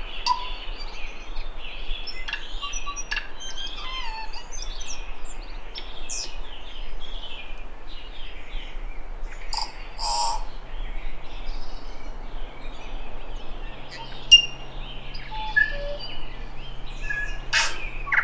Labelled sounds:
Tui (Prosthemadera novaeseelandiae)
- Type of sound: song